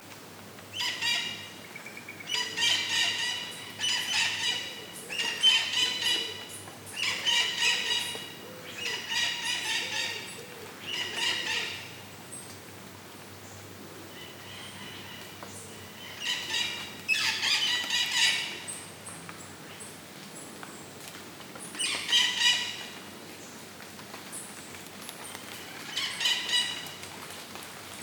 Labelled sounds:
Puerto Rican Amazon (Amazona vittata)
- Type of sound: call
- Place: Puerto Rico-, Puerto Rico
- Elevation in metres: 340
- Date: 2015-01-04 08:20
- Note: This recording is currently restricted. Explain this. This short recording documents the vocalizations of two close parrots and 1 or two other more distant parrots